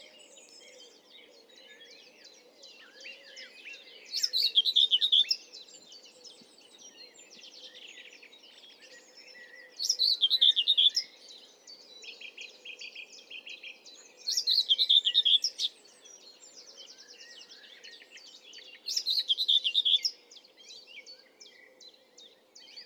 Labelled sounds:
Common Whitethroat (Curruca communis)
- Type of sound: song